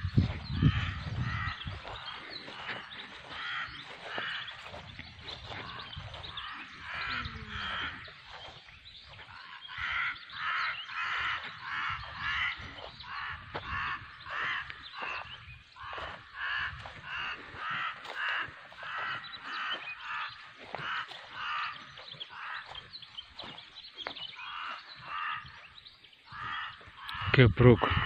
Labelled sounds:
Cape Crow (Corvus capensis)
- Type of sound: call